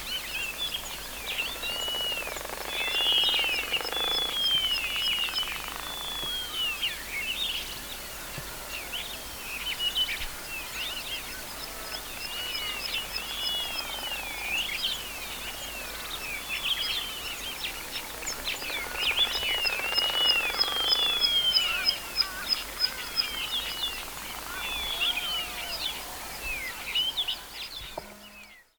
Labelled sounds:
Cape Clapper Lark (Mirafra apiata)